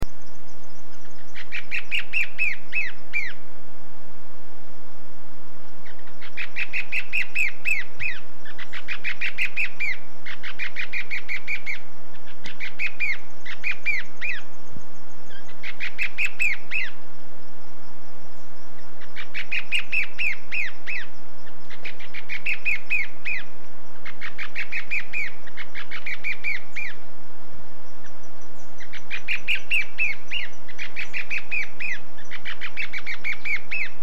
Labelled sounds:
Silvery-flanked Antwren (Myrmotherula luctuosa)
- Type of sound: song
- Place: Reserva Ecológica de Guapiaçu, RJ, Brazil
- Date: 2007-07-03 15:10
- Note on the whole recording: ADMIN 18/10/2013: initially uploaded as M.axillaris, changed to M.luctuosa